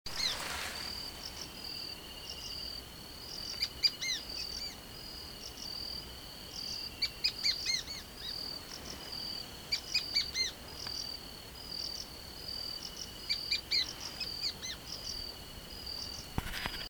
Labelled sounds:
Rusty-headed Spinetail (Synallaxis fuscorufa)
- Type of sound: song
- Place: between Minca and RNA El Dorado, Sierra de Santa Marta, Magdalena, Colombia
- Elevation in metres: 800
- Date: 2013-06-13 07:00